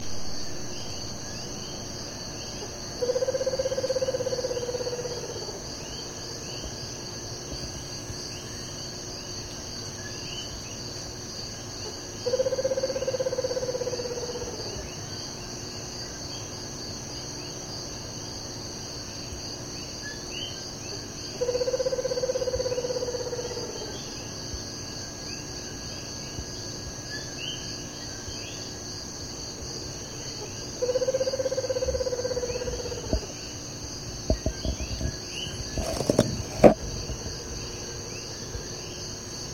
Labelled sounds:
Puerto Rican Owl (Gymnasio nudipes)
- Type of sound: call
- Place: Arecibo Observatory, Puerto Rico
- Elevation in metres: 320
- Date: 2011-11-18 05:05
- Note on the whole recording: Natural vocalizations by two Puerto Rican screech owls near the upstairs Visiting Scientists Quarters at Arecibo Observatory. This is along the top of a ridge that's been partially cleared but is still surrounded by dense, wet forest. Equipment: Olympus LS-10. Calls from coqui frogs, insects, and equipment from the observatory are also audible